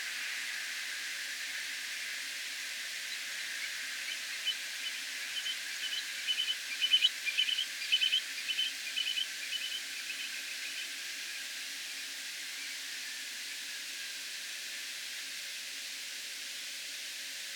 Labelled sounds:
Eurasian Stone-curlew (Burhinus oedicnemus)
- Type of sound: nocturnal flight call
- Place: Martinengo, Provincia di Bergamo, Lombardia, Italy
- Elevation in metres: 150
- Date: 2022-05-10 01:30